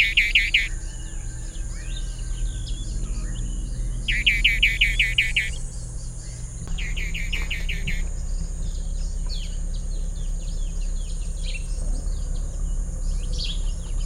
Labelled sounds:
Mangrove Vireo (Vireo pallens)
- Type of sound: call